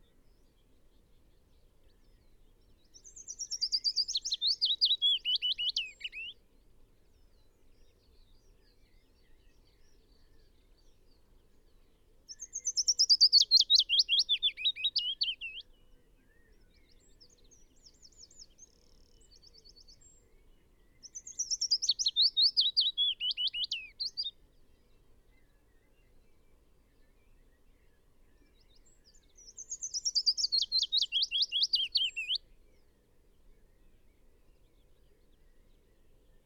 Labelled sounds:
Willow Warbler (Phylloscopus trochilus)
- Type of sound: song